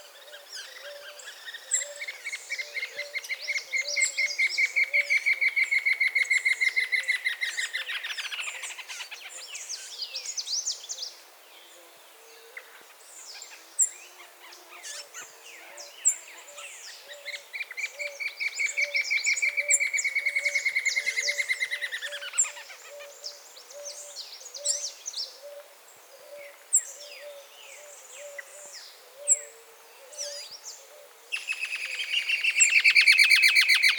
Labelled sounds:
Straight-billed Woodcreeper (Dendroplex picus)
- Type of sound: song
- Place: Mana Dulce, Cundinamarca, Colombia
- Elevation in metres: 380
- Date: 2020-04-04 08:30
- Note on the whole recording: same ind. as XC541930